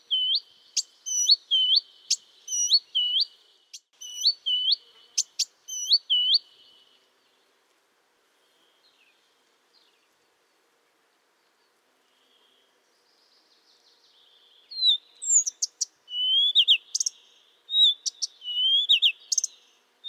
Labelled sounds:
Blyth's Reed Warbler (Acrocephalus dumetorum)
- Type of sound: song